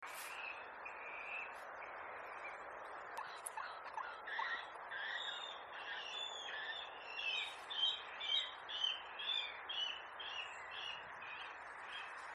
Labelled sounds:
Water Rail (Rallus aquaticus)
- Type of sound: call
- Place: Caniçal de Lanhelas, Gondarém, Vila Nova de Cerveira, Viana do Castelo, Portugal
- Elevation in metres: 10
- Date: 2019-02-02 14:35
- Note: The call of the jackdaw is a trick to attract the Rallus